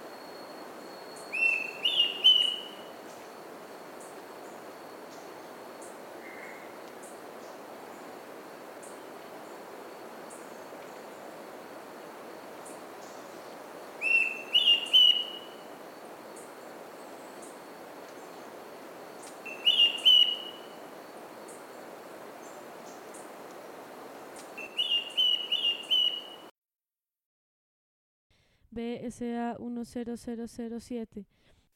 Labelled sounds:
Cundinamarca Antpitta (Grallaria kaestneri)
- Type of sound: song